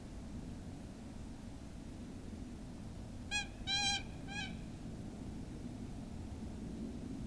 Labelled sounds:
Eurasian Coot (Fulica atra)
- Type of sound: flight call
- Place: Culemborg, Culemborg, Gelderland, Netherlands
- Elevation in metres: 0
- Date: 2018-09-28 22:00